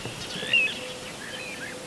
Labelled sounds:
Little Ringed Plover (Charadrius dubius)
- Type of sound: flight call
- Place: Campiña Sur (near Llera), Badajoz, Extremadura, Spain
- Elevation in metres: 380
- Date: 2020-05-13 20:00